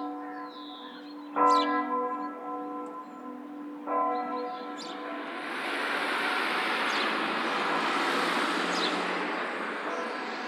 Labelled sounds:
House Sparrow (Passer domesticus)
- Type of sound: call